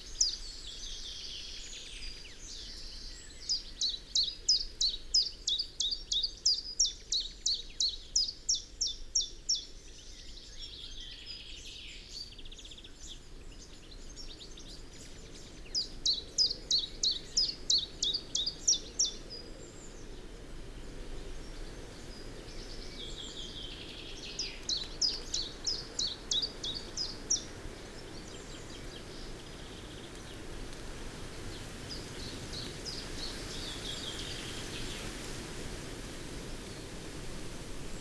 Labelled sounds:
Common Chiffchaff (Phylloscopus collybita)
- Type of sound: song